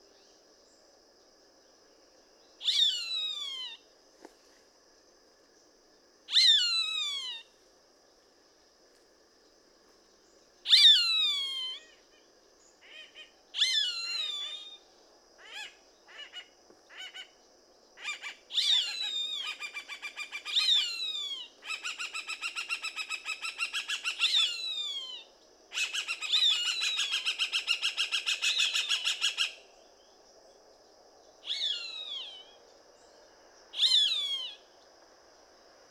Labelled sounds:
Roadside Hawk (Rupornis magnirostris)